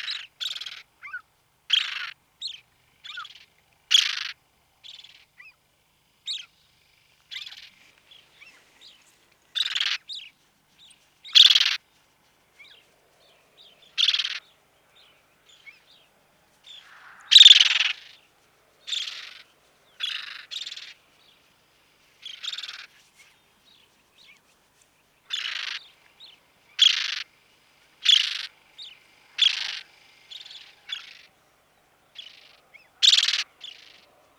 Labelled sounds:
Aleutian Tern (Onychoprion aleuticus)
- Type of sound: call